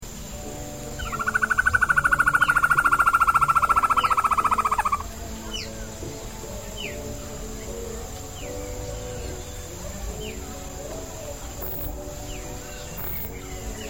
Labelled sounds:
Masked Antpitta (Hylopezus auricularis)
- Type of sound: Song
- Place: Hamburgo, Riberalta, Beni, Bolivia
- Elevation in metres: 135
- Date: 1994-04-01 17:30
- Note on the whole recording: After playback. In low vegetation along a little creek, close to town